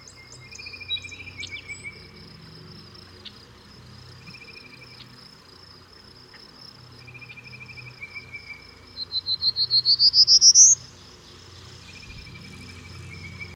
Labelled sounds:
Prairie Warbler (Setophaga discolor)
- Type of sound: song